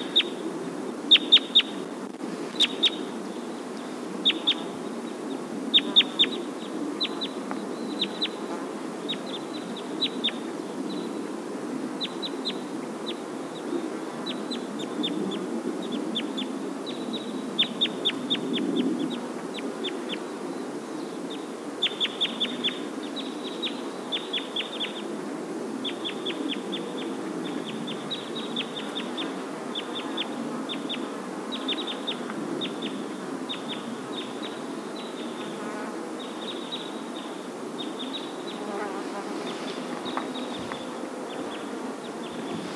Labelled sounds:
Red Crossbill (Loxia curvirostra)
- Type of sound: flight call